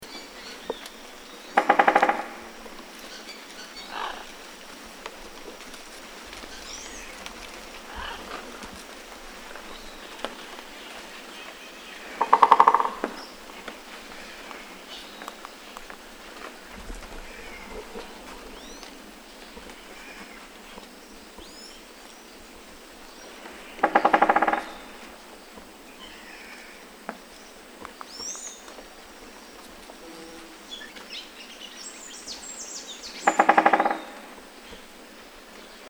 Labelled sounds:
Crimson-crested Woodpecker (Campephilus melanoleucos)
- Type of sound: drumming
- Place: Salto Apiacás, Alta Floresta, MT, Brazil
- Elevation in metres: 220
- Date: 2017-09-25 08:30